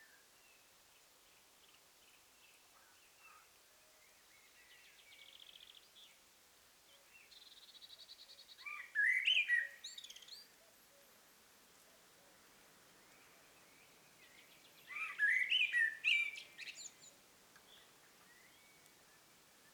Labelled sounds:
Common Blackbird (Turdus merula)
- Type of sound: song